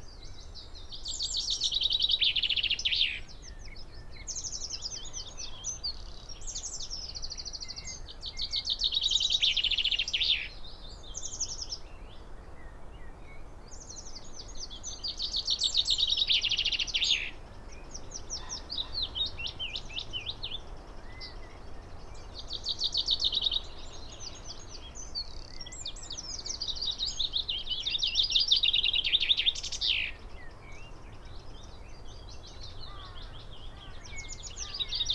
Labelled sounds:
Common Chaffinch (Fringilla coelebs)
- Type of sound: song